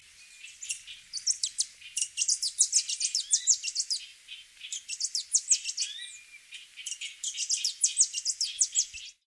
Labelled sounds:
Tyrian Metaltail (Metallura tyrianthina)